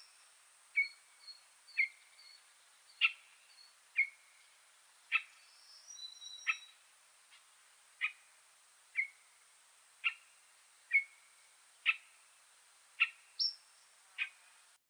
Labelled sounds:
Bullock's Oriole (Icterus bullockii)
- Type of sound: alarm call